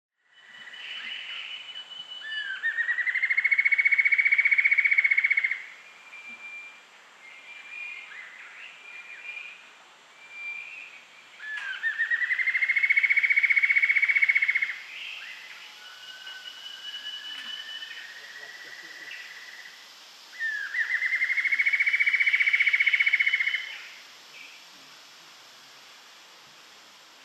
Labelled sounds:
Common Paradise Kingfisher (Tanysiptera galatea)
- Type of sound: song
- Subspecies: meyeri
- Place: Ruti, Jimi valley, Western Highlands Province, Papua New Guinea
- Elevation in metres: 500
- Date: 2013-11-17 09:35